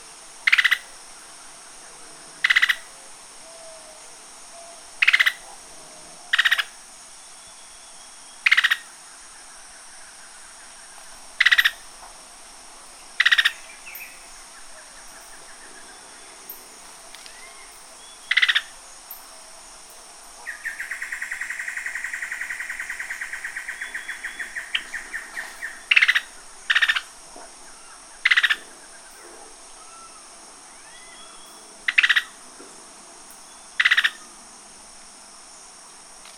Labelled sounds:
Rusty-fronted Tody-Flycatcher (Poecilotriccus latirostris)
- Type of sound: song